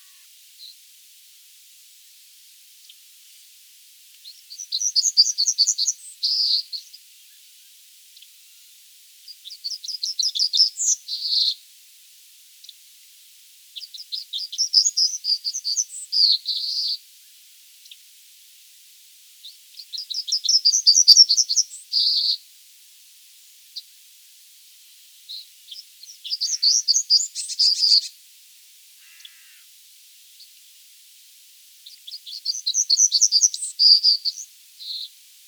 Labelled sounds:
Yellowhammer (Emberiza citrinella)